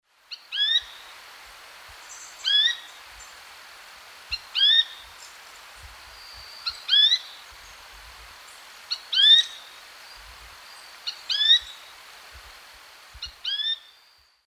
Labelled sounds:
Rufous Spinetail (Synallaxis unirufa)
- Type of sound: song
- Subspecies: unirufa
- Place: Napo: 'Cabañas San Isidro', 1-2 km SW Cosanga, Ecuador
- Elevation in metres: 2050